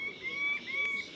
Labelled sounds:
Rusty Laughingthrush (Pterorhinus poecilorhynchus)
- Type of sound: call
- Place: Xitou, Taiwan
- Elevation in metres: 1700
- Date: 2020-07-19 13:00